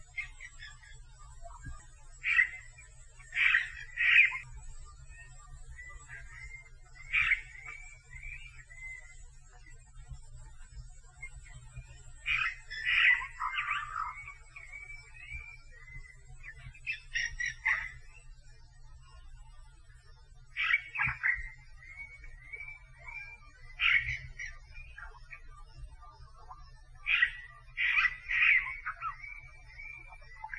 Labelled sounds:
Yellow-rumped Cacique (Cacicus cela)
- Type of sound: call
- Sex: female, male
- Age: adult
- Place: Camp Site Sepriato2, Cusco, coordinates-11.49, -72.47, Peru
- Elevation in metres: 400
- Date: 2007-07-16 14:30
- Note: Calls of caciques around a small active colony of 3 nests. In the upper branches of an emergent tree